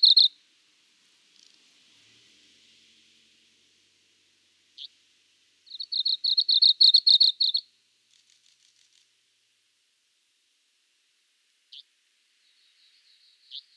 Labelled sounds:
Japanese Leaf Warbler (Phylloscopus xanthodryas)